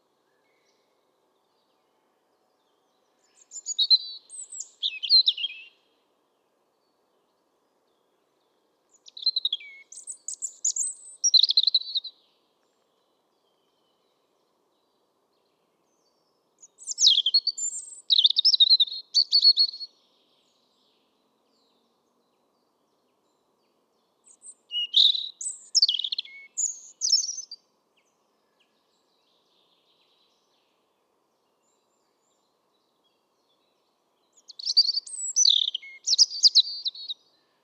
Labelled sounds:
European Robin (Erithacus rubecula)
- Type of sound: song